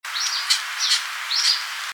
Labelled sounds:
Pied Imperial Pigeon (Ducula bicolor)